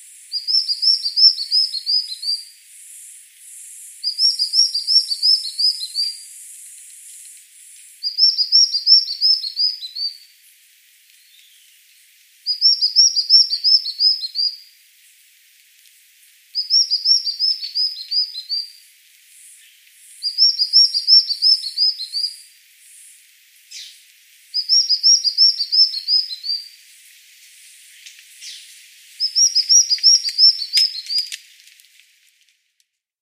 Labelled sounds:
White-bibbed Antbird (Myrmoderus loricatus)
- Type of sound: song